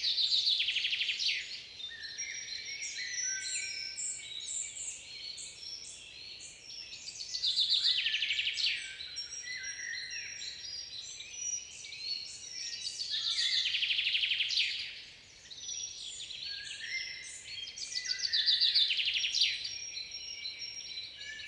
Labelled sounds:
Common Chaffinch (Fringilla coelebs)
- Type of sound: song